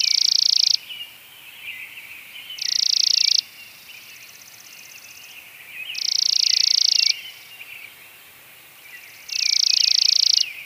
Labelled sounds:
Chipping Sparrow (Spizella passerina)
- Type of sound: song